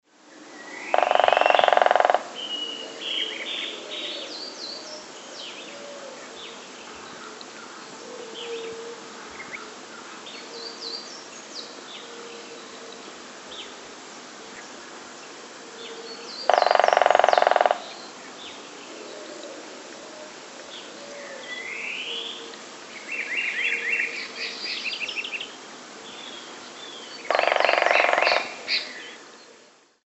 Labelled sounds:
Pale-crested Woodpecker (Celeus lugubris)
- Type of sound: song
- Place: Ituzaingo, Corrientes, Argentina
- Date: 1989-09-15
- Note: male From Bird Sounds of Southern South America by Lopez-Lanus (2008)